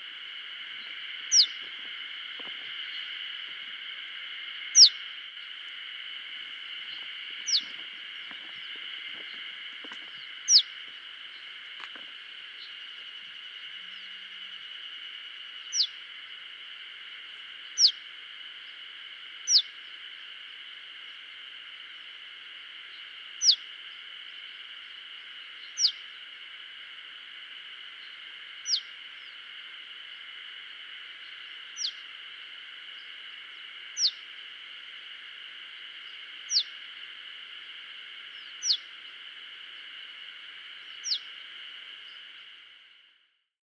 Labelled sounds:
Russet Sparrow (Passer cinnamomeus)
- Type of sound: call